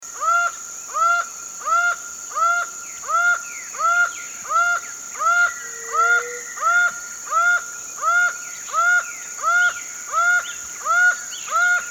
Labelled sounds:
Laughing Falcon (Herpetotheres cachinnans)
- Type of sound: song
- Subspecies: cachinnans
- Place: Paragominas, State of Pará, Brazil
- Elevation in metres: 60
- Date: 2021-03-28 06:00